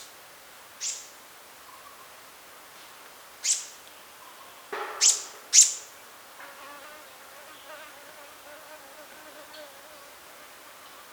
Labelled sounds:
Black-naped Monarch (Hypothymis azurea)
- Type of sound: call